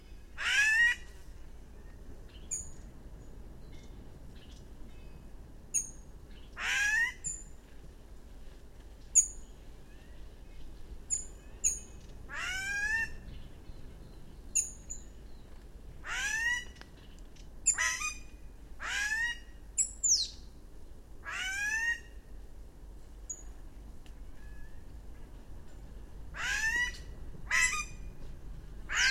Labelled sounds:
Mexican Cacique (Cassiculus melanicterus)
- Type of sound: call
- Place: San Francisco, Bahía de Banderas, Nayarit, Mexico
- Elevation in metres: 30
- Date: 2017-02-05 13:00